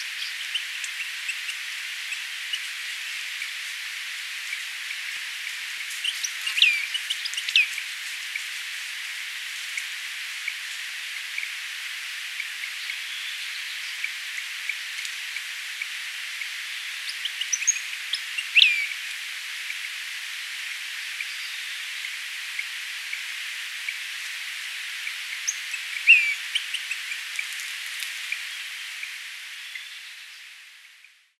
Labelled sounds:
Fire-eyed Diucon (Pyrope pyrope)
- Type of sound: song